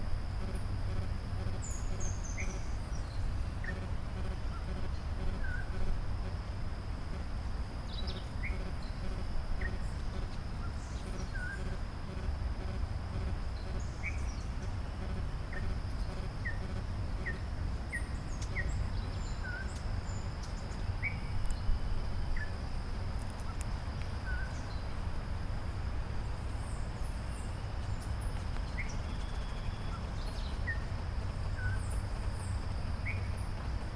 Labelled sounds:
Black-striped Sparrow (Arremonops conirostris)
- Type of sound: song